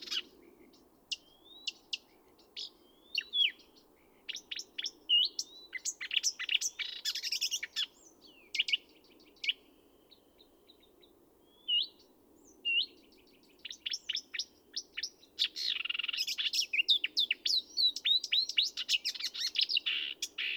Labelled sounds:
Marsh Warbler (Acrocephalus palustris)
- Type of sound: song